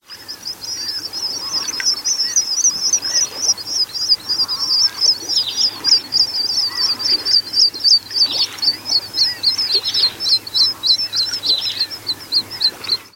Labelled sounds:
Black Guillemot (Cepphus grylle)
- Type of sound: call
- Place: Uusikaupunki, Southwest Finland, Finland
- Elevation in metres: 10
- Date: 2011-06-17 07:00